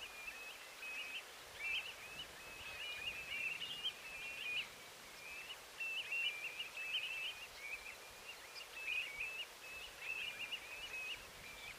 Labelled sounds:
Common Ringed Plover (Charadrius hiaticula)